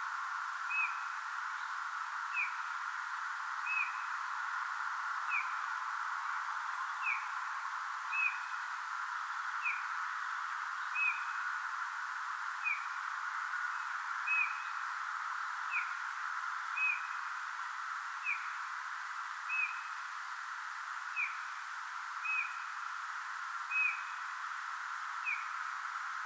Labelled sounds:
Eurasian Bullfinch (Pyrrhula pyrrhula)